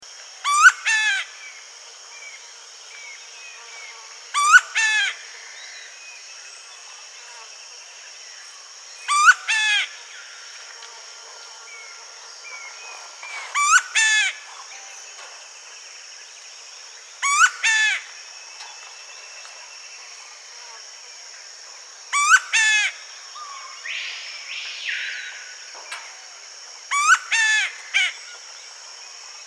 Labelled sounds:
Scaly-breasted Woodpecker (Celeus grammicus)
- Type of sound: song
- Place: Cristalino Jungle Lodge, MT, Brazil
- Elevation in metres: 250
- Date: 2009-10-06 06:00